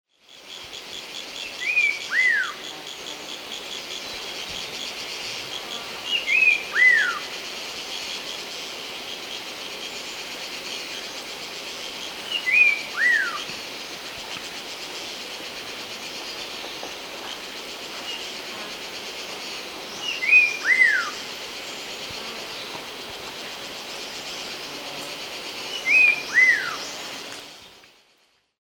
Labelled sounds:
Scarlet-faced Liocichla (Liocichla ripponi)
- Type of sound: song
- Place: Baihualing, Gaoligong Shan, Yunnan, China
- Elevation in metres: 1700
- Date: 2008-05-22 18:30